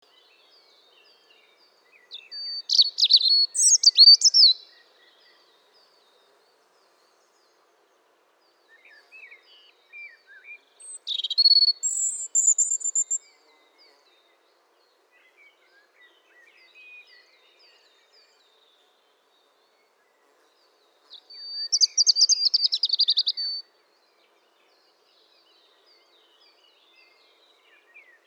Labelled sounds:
European Robin (Erithacus rubecula)
- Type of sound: song
- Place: Val-Maravel, Drome, Rhone-Alpes, France
- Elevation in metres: 1200
- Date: 2013-06-16 07:30
- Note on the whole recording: 2 eme ind